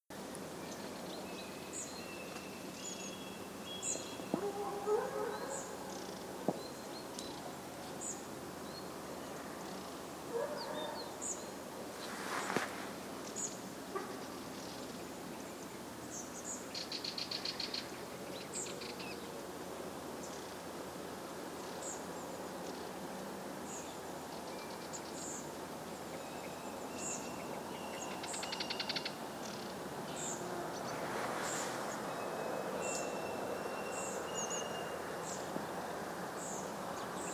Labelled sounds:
Mediterranean Flycatcher (Muscicapa tyrrhenica)
- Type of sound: call
- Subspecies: tyrrhenica
- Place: Saint-Florent, Haute-Corse, Corse, France
- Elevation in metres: 0
- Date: 2016-08-04 08:00
- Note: Adult with fledged juvenile; contact calls and a few alarm calls